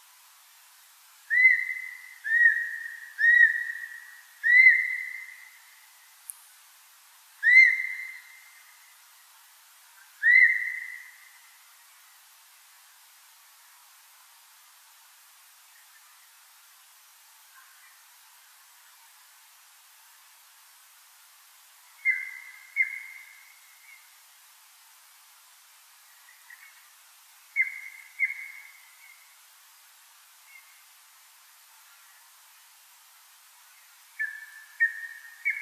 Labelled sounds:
Greater Spotted Eagle (Clanga clanga)